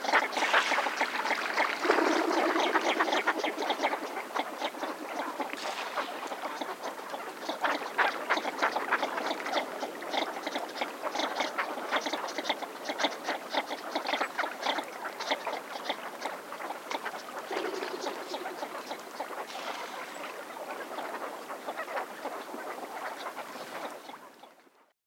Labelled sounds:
Northern Shoveler (Spatula clypeata)
- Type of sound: call